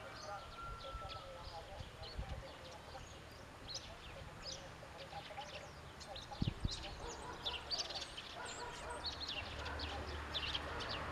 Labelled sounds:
Eurasian Tree Sparrow (Passer montanus)